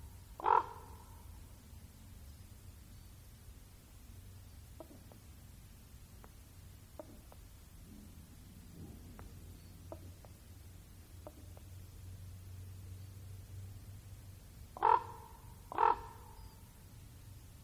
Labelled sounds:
Northern Raven (Corvus corax)
- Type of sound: call